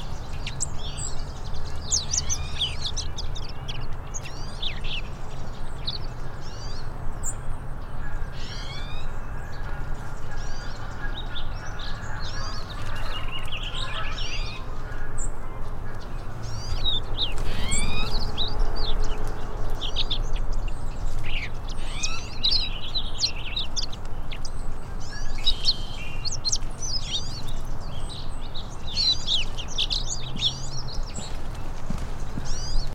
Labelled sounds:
Sooty Fox Sparrow (Passerella unalaschcensis)
- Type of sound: song